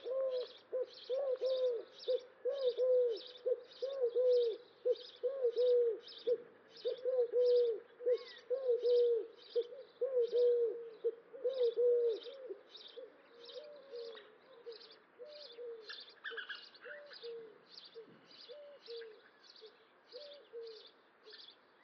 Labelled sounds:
Eurasian Collared Dove (Streptopelia decaocto)